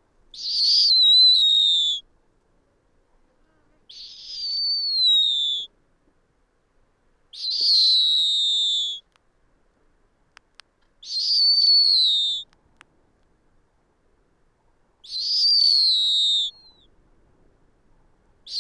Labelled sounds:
Snowy Owl (Bubo scandiacus)
- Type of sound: begging call